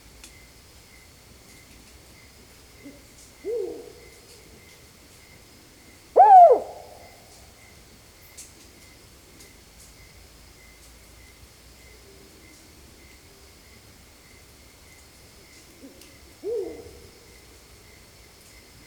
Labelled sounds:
Black-banded Owl (Strix huhula)